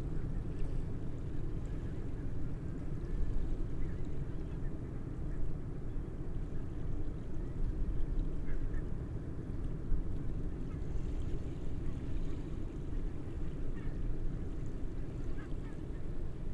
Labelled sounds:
Pink-footed Goose (Anser brachyrhynchus)